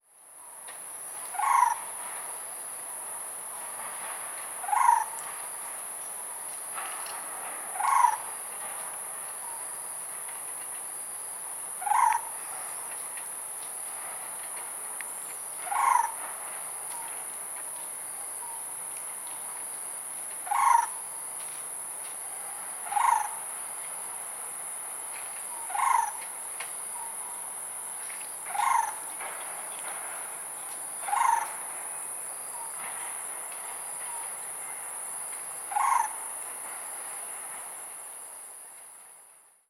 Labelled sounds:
Lineated Barbet (Psilopogon lineatus)
- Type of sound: call
- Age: adult
- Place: Jurong Lake Gardens, Singapore
- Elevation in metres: 10
- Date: 2023-12-02 17:00